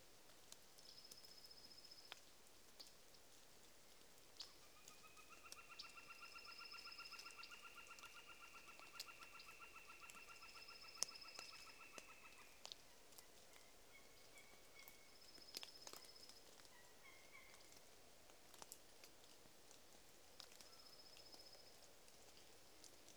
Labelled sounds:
Northern Goshawk (Accipiter gentilis)
- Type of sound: call